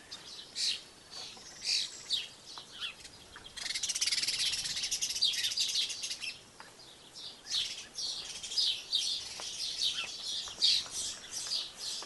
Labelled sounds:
House Sparrow (Passer domesticus)